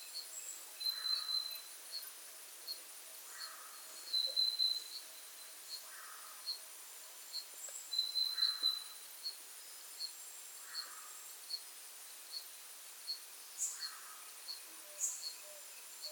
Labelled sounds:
Tawny-bellied Screech Owl (Megascops watsonii)
- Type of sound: song